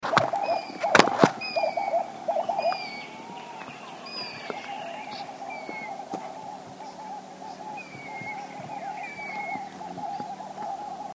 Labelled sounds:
African Grey Hornbill (Lophoceros nasutus)
- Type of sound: call
- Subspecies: nasutus
- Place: Mole National Park, Ghana
- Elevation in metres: 460
- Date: 2014-03-07 11:00